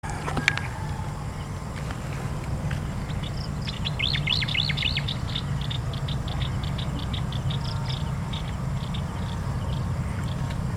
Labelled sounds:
Striated Grassbird (Megalurus palustris)
- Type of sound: call
- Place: Puerto Galera, Oriental Mindoro, MIMAROPA, Philippines
- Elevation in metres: 340
- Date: 2016-10-20 08:00